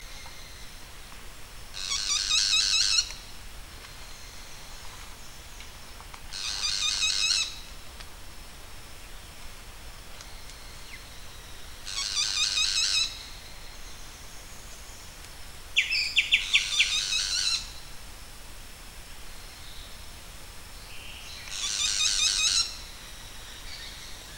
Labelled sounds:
Boat-billed Flycatcher (Megarynchus pitangua)
- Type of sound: call
- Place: Sabana de Piedra - Santa Maria road, Monagas, Venezuela
- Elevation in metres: 800
- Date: 2003-08-01 09:00
- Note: ID certainty 100%. (Archiv. tape 174 side B track 30 seq. A)